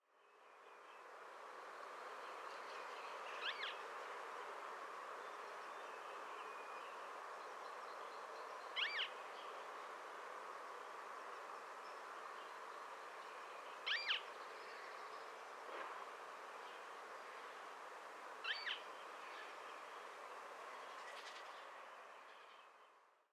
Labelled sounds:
Western Marsh Harrier (Circus aeruginosus)
- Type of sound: flight call
- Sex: male
- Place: Bodegraven, Bodegraven-Reeuwijk, Zuid-Holland, Netherlands
- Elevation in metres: 0
- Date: 2021-04-24 6:37